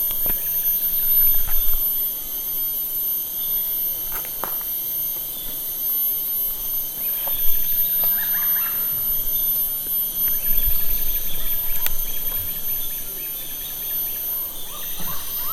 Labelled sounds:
Bushy-crested Hornbill (Anorrhinus galeritus)
- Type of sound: call
- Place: Temburong Forest, Brunei
- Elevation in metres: 50
- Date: 2019-03-28 09:00